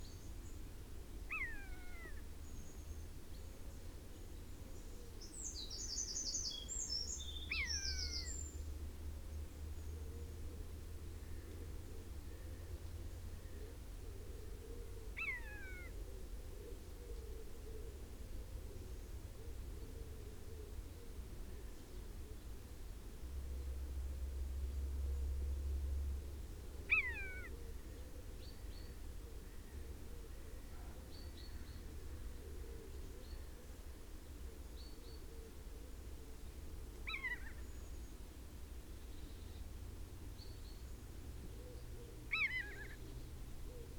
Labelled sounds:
Common Buzzard (Buteo buteo)
- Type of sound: call, flight call
- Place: Ryedale District (near West Lutton), North Yorkshire, England, United Kingdom
- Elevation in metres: 100
- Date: 2015-09-07 07:26
- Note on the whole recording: Buzzard calls ... not filtered ... parabolic ... background noise